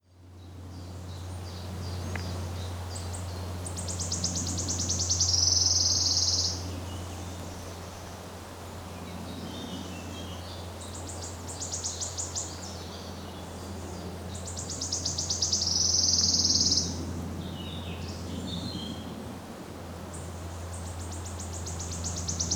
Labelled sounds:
Wood Warbler (Phylloscopus sibilatrix)
- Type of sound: song
- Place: Naturpark Stromberg-Heuchelberg, Baden-Württemberg, Germany
- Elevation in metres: 360
- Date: 2017-05-30 16:33
- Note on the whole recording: Mainly deciduous forest. High-pass filter 400 Hz 6 dB